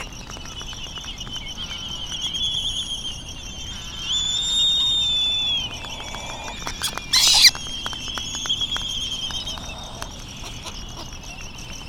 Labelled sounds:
Laysan Albatross (Phoebastria immutabilis)